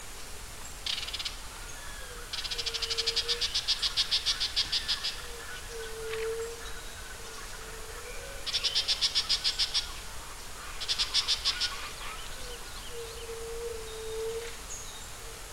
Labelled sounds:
Streak-backed Oriole (Icterus pustulatus)
- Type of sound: call
- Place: Panuco road, Sinaloa, Mexico
- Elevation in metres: 600
- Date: 2002-04-04 10:00
- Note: ID certainty 70%. (Archiv. tape 146 side B track 6 seq. A)